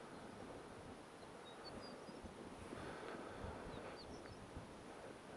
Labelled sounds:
Horned Lark (Eremophila alpestris)
- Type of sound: song
- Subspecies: atlas
- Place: Oukaimeden, Al Haouz, Marrakesh-Safi, Morocco
- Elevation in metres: 2600
- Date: 2022-03-04 09:00